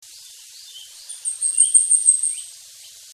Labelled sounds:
Blackpoll Warbler (Setophaga striata)
- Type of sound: song
- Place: Saluda Shoals Park, South Carolina, United States
- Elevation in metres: 100
- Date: 2007-05-05 09:00